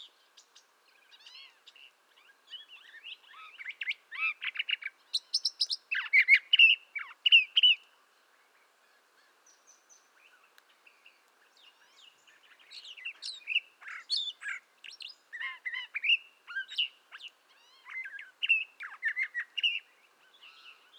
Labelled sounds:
Curve-billed Thrasher (Toxostoma curvirostre)